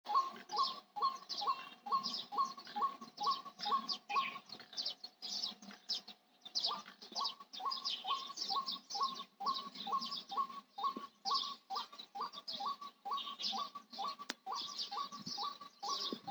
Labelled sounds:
White-breasted Waterhen (Amaurornis phoenicurus)
- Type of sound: call
- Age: adult
- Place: Shanghai, Shanghai, China
- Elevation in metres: 0
- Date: 2021-06-10 19:00